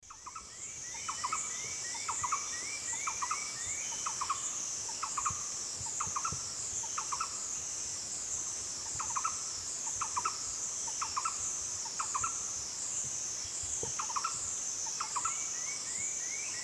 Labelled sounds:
Indochinese Barbet (Psilopogon annamensis)
- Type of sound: song
- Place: Ta Nung Valley, Da Lat, Vietnam
- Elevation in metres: 1200
- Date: 2013-02-15 00:00